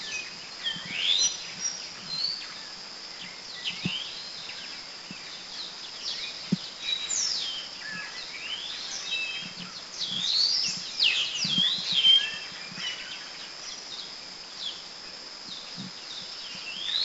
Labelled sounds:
Apo Myna (Goodfellowia miranda)